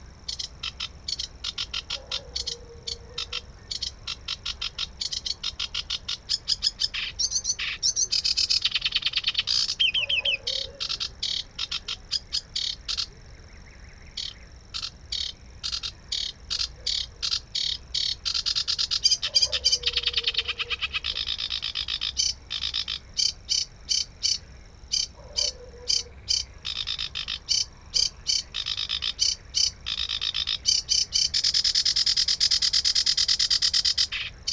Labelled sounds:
Sedge Warbler (Acrocephalus schoenobaenus)
- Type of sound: song